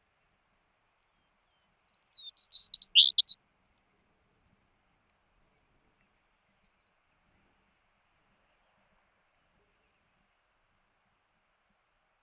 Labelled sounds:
Smith's Longspur (Calcarius pictus)
- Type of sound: song